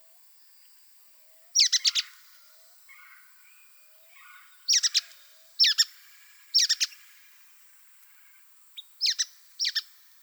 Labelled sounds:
Brown-headed Nuthatch (Sitta pusilla)